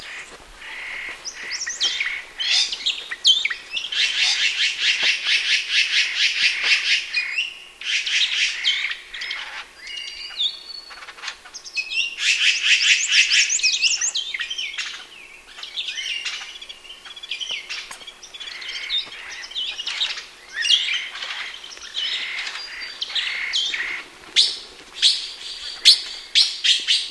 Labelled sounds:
Red-billed Blue Magpie (Urocissa erythroryncha)
- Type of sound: call
- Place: Foping Nature Reserve, Qinling Mountains, Shaanxi, China
- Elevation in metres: 1600
- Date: 2015-05-27 10:00